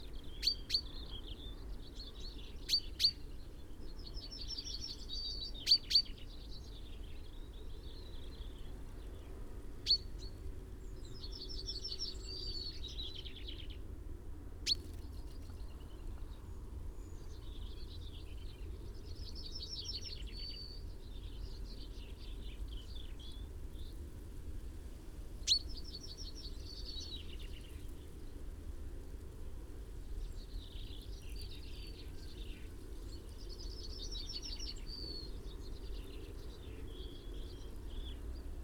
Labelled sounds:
Common Chaffinch (Fringilla coelebs)
- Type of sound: call
- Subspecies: coelebs
- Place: Ryedale District, (near Helperthorpe), North Yorkshire, England, United Kingdom
- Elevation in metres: 90
- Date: 2019-02-15 06:50